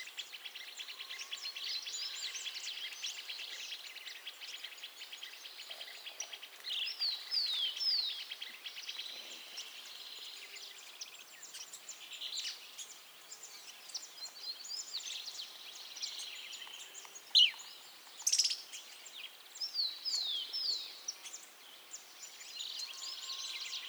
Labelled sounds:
Small-billed Elaenia (Elaenia parvirostris)
- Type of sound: call